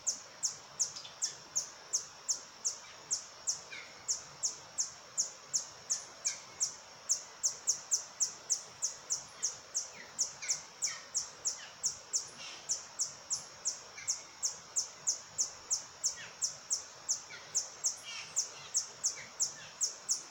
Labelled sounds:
Rufous-tailed Hummingbird (Amazilia tzacatl)
- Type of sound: song